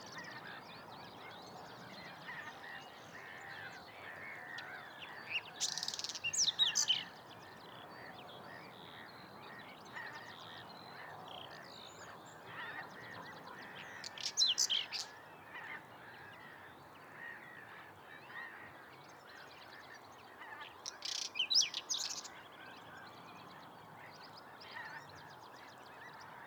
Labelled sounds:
Whinchat (Saxicola rubetra)
- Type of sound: song